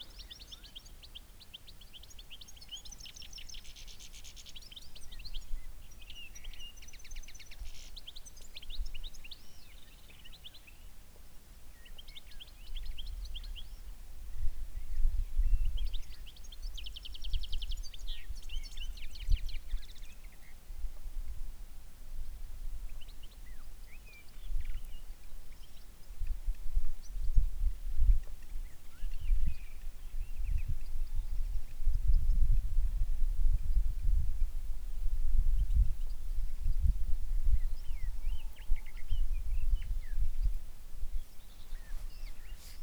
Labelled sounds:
European Goldfinch (Carduelis carduelis)
- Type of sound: song